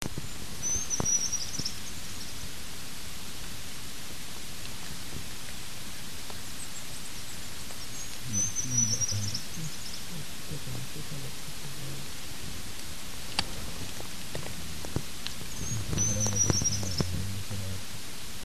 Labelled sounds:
Bluish Flowerpiercer (Diglossa caerulescens)
- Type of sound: song
- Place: Lepipuerto, Serrania de los Yariguies, Colombia
- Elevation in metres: 2900
- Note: Former Mystery 794